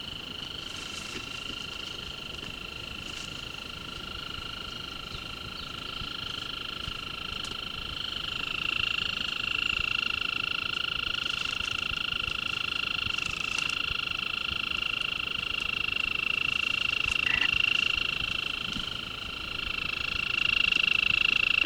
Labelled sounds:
Spillmann's Tapaculo (Scytalopus spillmanni)
- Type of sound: song